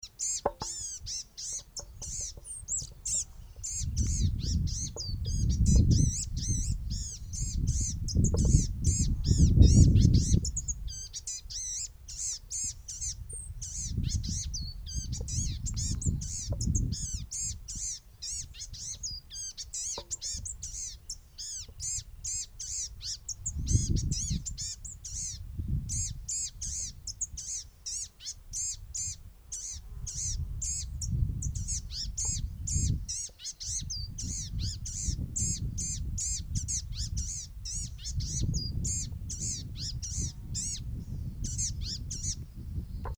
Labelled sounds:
Blue-grey Gnatcatcher (Polioptila caerulea)
- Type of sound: song
- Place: Vacaville, Solano County, California, United States
- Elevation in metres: 800
- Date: 2016-03-31 09:00